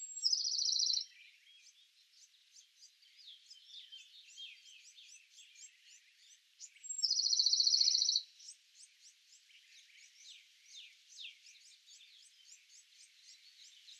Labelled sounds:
Bewick's Wren (Thryomanes bewickii)
- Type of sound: song